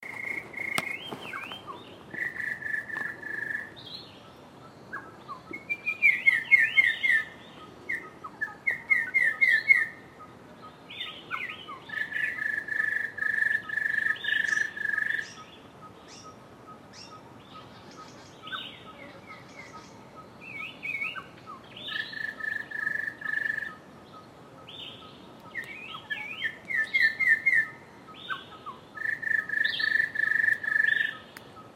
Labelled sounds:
Chorister Robin-Chat (Cossypha dichroa)
- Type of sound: imitation, song
- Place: Port Alfred, Western District, Eastern Cape, South Africa
- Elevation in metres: 10
- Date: 2019-03-30 09:00
- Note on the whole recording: Bird seen and heard mimicking from a tree above me in the early morning in autumn. It was mimicking an Olive Bushshrike throughout this sound clip and towards the end it mimics a Black-headed Oriole